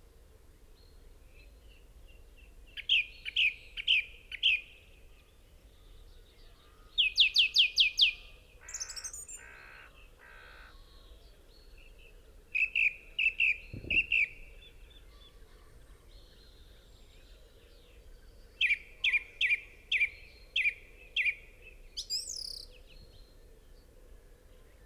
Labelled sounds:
Song Thrush (Turdus philomelos)
- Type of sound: song